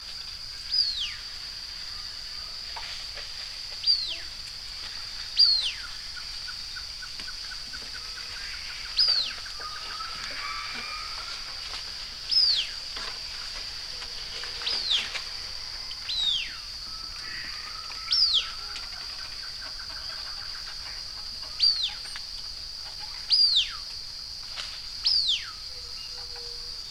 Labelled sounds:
Bare-faced Curassow (Crax fasciolata)
- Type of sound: call
- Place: Pantanal, Pixaim area, Mato Grosso, Brazil
- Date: 2005-07-30 17:00
- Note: ID certainty 100%. (Archiv. tape 378 side A track 35 seq. A)